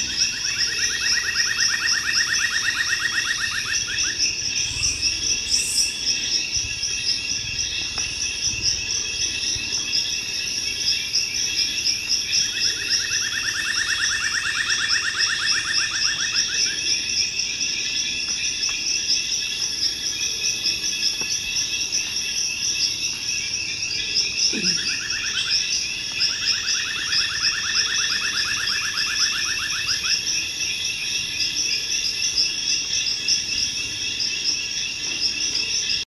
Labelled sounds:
Black-banded Woodcreeper (Dendrocolaptes picumnus)
- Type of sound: song